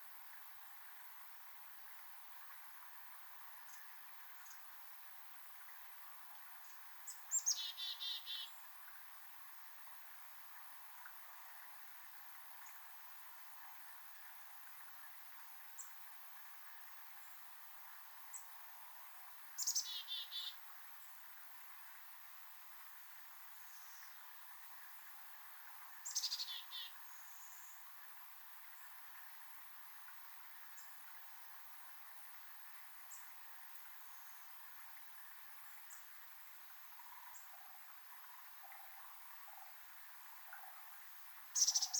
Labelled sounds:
Black-capped Chickadee (Poecile atricapillus)